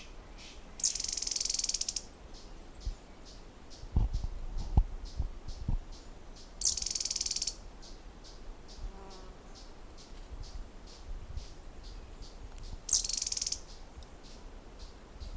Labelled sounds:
Cinnamon Flycatcher (Pyrrhomyias cinnamomeus)